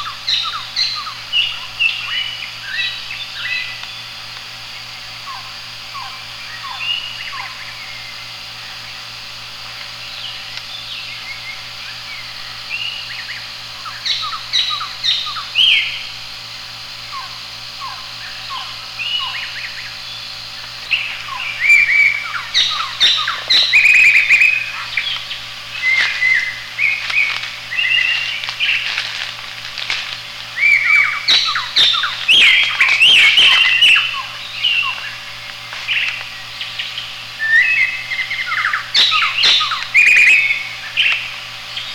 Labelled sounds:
Blue Mockingbird (Melanotis caerulescens)
- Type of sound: song